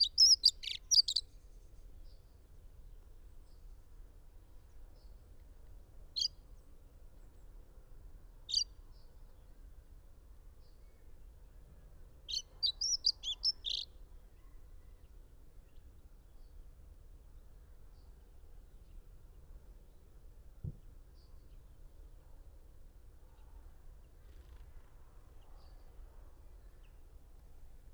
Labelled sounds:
Dunnock (Prunella modularis)
- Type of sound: song
- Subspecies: occidentalis
- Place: Ryedale District (near West Heslerton), North Yorkshire, England, United Kingdom
- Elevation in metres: 170
- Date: 2018-03-28 07:26